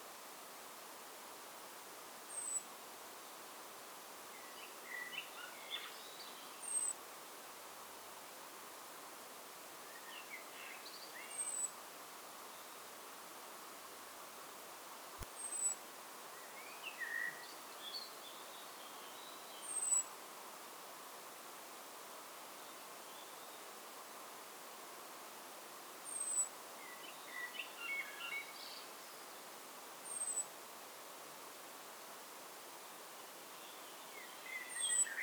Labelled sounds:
European Robin (Erithacus rubecula)
- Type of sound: call